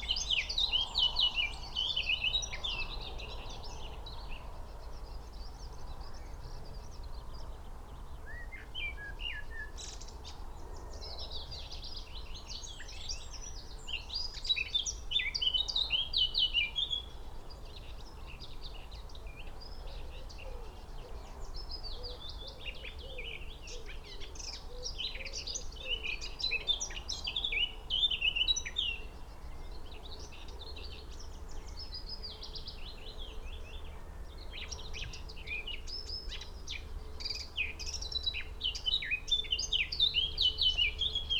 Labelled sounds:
Eurasian Blackcap (Sylvia atricapilla)
- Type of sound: song